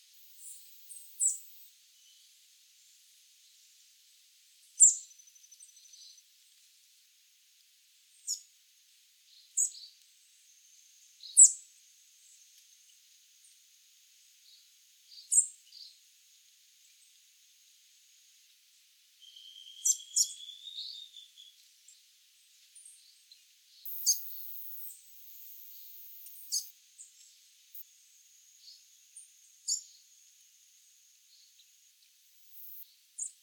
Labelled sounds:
Bay-headed Tanager (Tangara gyrola)
- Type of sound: call
- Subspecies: nupera
- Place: Pichincha: Mindo 1275 m, Ecuador
- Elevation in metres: 1300
- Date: 2023-08-09 12:30